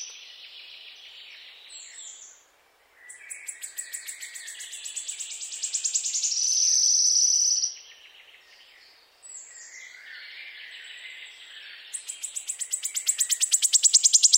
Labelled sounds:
Wood Warbler (Phylloscopus sibilatrix)
- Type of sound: song